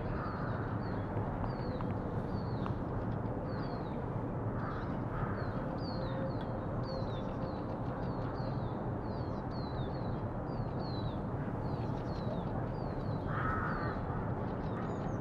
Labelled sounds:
Eurasian Siskin (Spinus spinus)
- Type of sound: call, song
- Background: Rook (Corvus frugilegus)
- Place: L'vivs'ka city council (near L'viv), Lviv Oblast, Ukraine
- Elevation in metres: 340
- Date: 2023-03-07 06:30